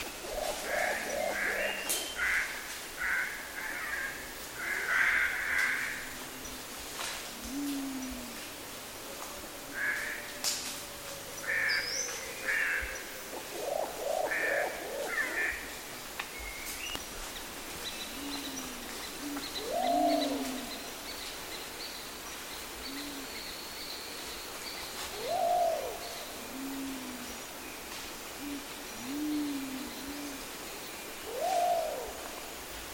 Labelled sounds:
Green Imperial Pigeon (Ducula aenea)
- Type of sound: call
- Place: Tangkoko Nature Reserve, Sulawesi, Indonesia
- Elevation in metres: 20
- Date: 2014-09-17 07:30